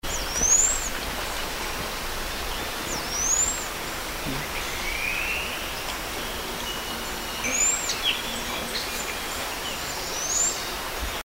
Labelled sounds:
Azure-rumped Tanager (Poecilostreptus cabanisi)
- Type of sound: song
- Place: Finca Las Nubes, overlook 1, Guatemala
- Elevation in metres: 1200
- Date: 2013-03-07 10:00
- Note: Across a small wooded river gulley in primary forest